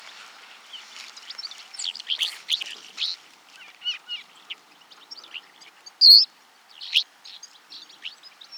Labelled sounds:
Calandra Lark (Melanocorypha calandra)
- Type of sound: flight call
- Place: Arrondissement de Bastia (near Rogliano), Haute-Corse, Corsica, France
- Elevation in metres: 10
- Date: 2023-04-28 18:00